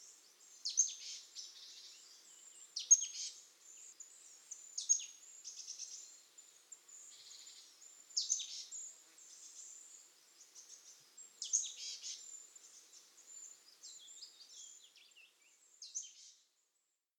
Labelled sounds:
Marsh Tit (Poecile palustris)